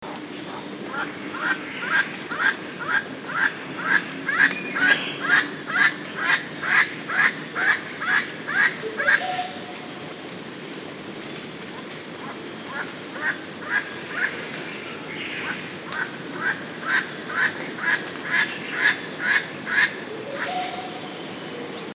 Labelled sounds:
Groove-billed Toucanet (Aulacorhynchus sulcatus)
- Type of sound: song
- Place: Henri Pittier National Park, Mario Briceno Iragorry, Aragua, Venezuela
- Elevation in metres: 1200
- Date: 2009-02-11 08:00